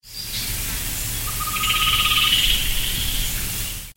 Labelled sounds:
Crescent-chested Babbler (Cyanoderma melanothorax)
- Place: Baluran National Park, Java, Indonesia
- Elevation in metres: 20